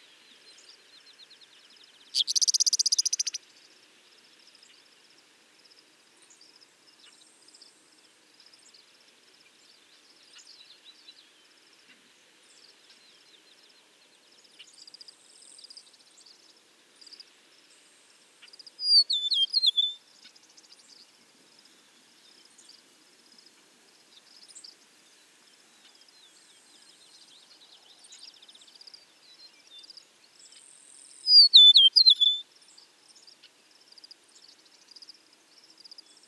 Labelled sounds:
Eastern Meadowlark (Sturnella magna)
- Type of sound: song